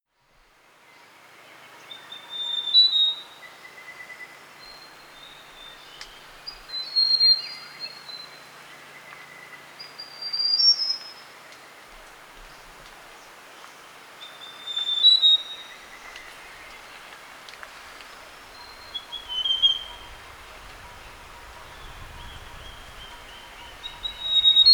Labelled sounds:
Mountain Tailorbird (Phyllergates cucullatus)
- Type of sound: song
- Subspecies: malayanus
- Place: Kuala Kubu Bharu, Hulu Selangor, Selangor, Malaysia
- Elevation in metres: 1100
- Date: 2017-01-19 07:24